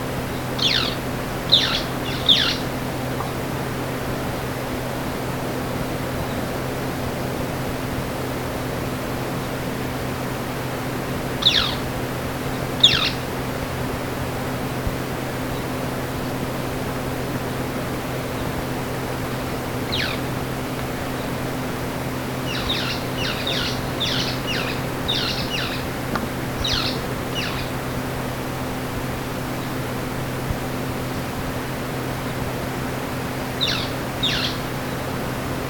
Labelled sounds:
Boat-billed Flycatcher (Megarynchus pitangua)
- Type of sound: Song, duet?
- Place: Quintana Roo, Coba Ruins, Mexico
- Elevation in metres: 20
- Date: 1990-10-17
- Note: Atypical song, birds in view while recording